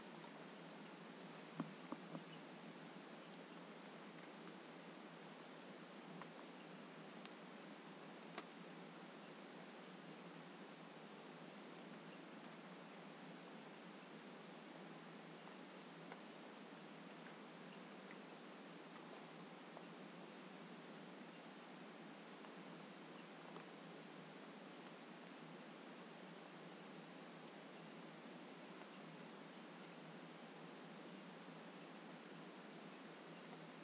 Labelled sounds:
White-browed Spinetail (Hellmayrea gularis)
- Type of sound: song
- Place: Cerro Páramo de Miraflores, Colombia
- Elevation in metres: 3400
- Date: 2024-02-28 06:30